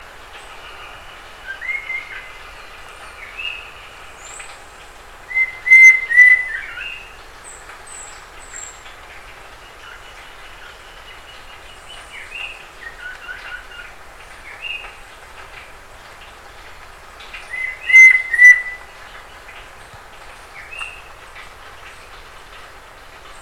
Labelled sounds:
Yellow-breasted Antpitta (Grallaria flavotincta)
- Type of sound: song
- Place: Paz de las Aves, Pichincha, Ecuador
- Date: 2006-02-24 08:00
- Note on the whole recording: ID certainty 100%. (Archiv. tape 194 side B track 29 seq. B)